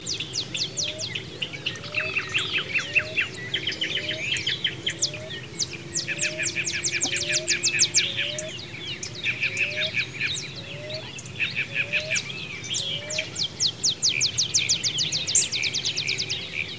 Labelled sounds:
Common Ground Dove (Columbina passerina)
- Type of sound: song
- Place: Laguna Atascosa, TX, United States
- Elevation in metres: 0
- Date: 2000-06-11 08:00
- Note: ID certainty 100%. (Archiv. tape 105 side B track 26 seq. B)